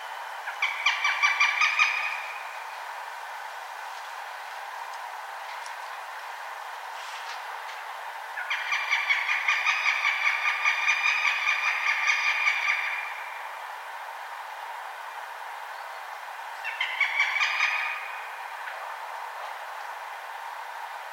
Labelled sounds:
Eurasian Jay (Garrulus glandarius)
- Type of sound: call, imitation
- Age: adult
- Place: Stockholm, Stockholm Municipality, Stockholms län, Sweden
- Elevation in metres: 40
- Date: 2021-04-02 06:30
- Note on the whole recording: Eurasian Jay mimicking a Northern Goshawk. This bird has been in the area for a few weeks. I initially took this bird to be a Northern Goshawk visiting the garden early in the morning, until I investigated and discovered the culptit to be a Eurasian Jay!